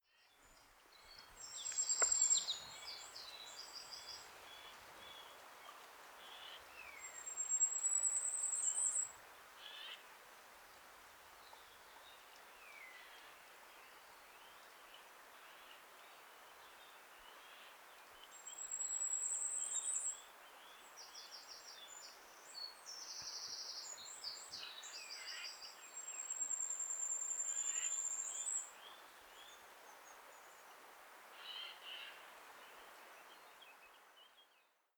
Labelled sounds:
Common Firecrest (Regulus ignicapilla)
- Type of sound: song
- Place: Pampelonne, Tarn, Occitanie, France
- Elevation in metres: 300
- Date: 2018-04-01 11:30